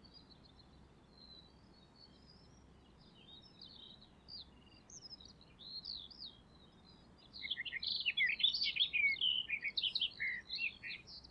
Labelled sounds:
Barred Warbler (Curruca nisoria)
- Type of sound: song